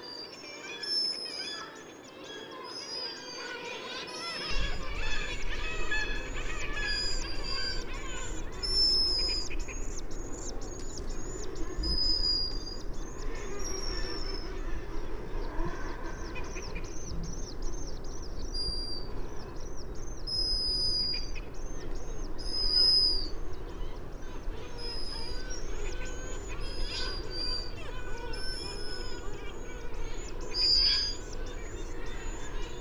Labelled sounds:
Black Guillemot (Cepphus grylle)